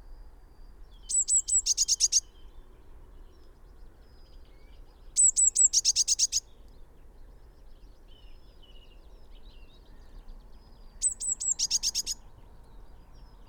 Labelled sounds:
Eurasian Blue Tit (Cyanistes caeruleus)
- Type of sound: song